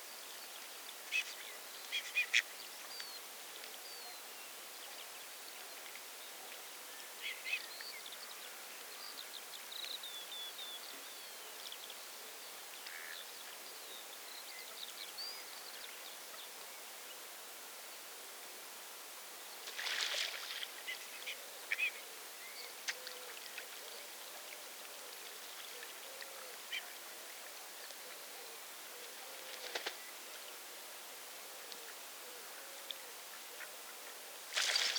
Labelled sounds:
Mallard (Anas platyrhynchos)